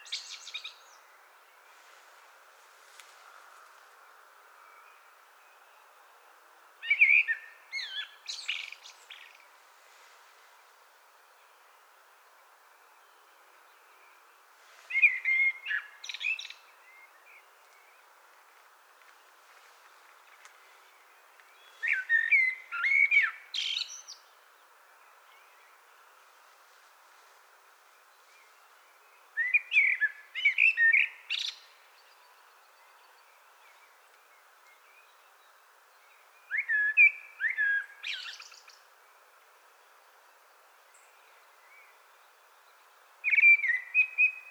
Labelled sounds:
Common Blackbird (Turdus merula)
- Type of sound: song